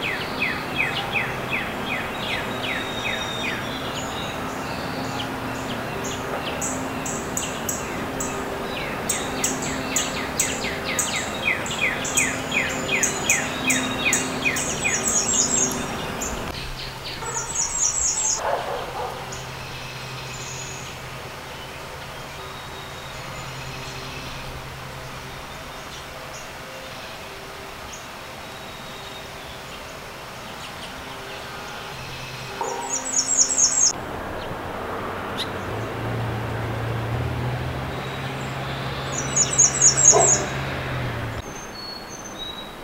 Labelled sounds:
Cape May Warbler (Setophaga tigrina)
- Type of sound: song